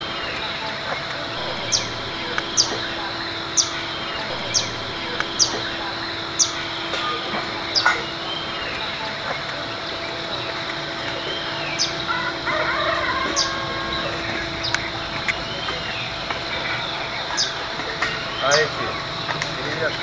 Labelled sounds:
Rufescent Prinia (Prinia rufescens)
- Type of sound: call
- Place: Lao Cai, Vietnam
- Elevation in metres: 160
- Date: 2009-04-07 05:00